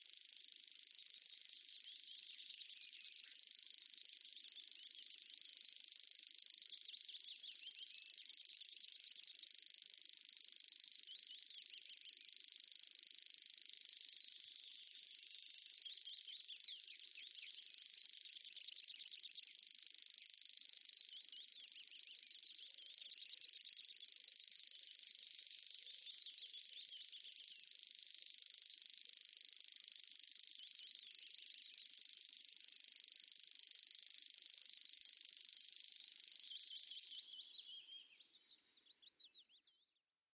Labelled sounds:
Common Grasshopper Warbler (Locustella naevia)
- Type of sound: song